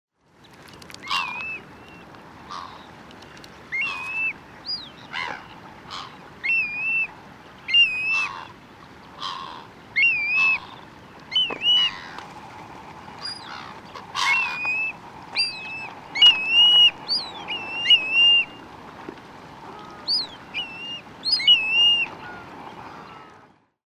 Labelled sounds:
Grey Plover (Pluvialis squatarola)
- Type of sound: call
- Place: Walvisbay area, Namibia
- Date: 2016-11-08 17:00